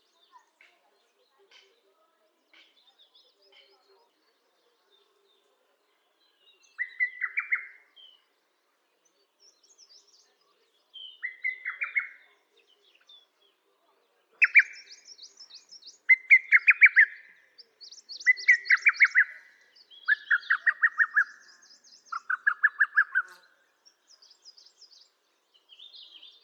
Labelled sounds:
Lesser Cuckoo (Cuculus poliocephalus)
- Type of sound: song